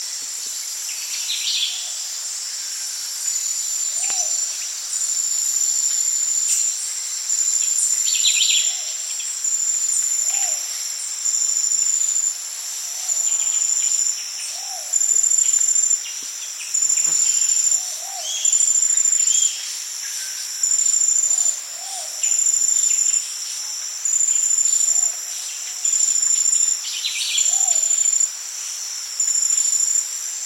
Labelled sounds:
Buff-cheeked Greenlet (Pachysylvia muscicapina)
- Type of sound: song
- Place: Roura, Montagne des Chevaux, French Guiana
- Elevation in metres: 110
- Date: 2019-01-13 09:00